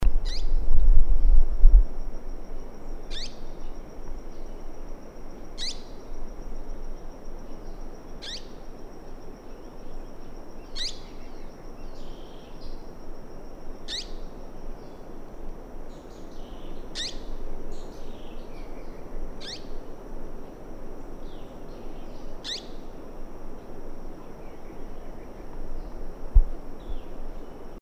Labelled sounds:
Saffron-headed Parrot (Pyrilia pyrilia)
- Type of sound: call, song
- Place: Arauca, Tame, Vda. Sabanas de la Vieja, Predio El Oso, Colombia
- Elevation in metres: 788
- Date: 2013-03-21 06:30